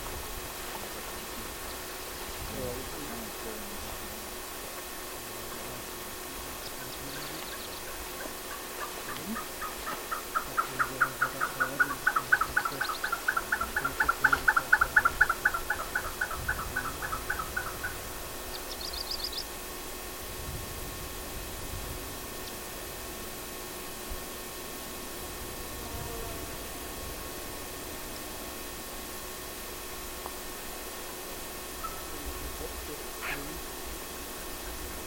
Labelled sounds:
Przevalski's Partridge (Alectoris magna)
- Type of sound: song